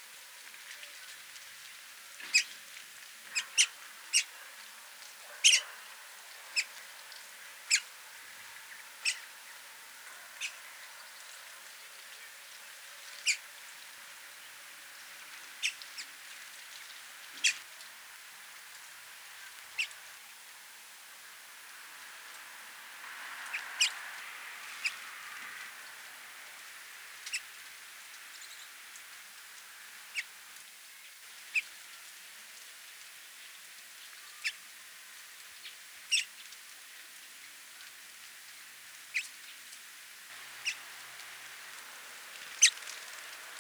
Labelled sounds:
Diuca Finch (Diuca diuca)
- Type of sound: call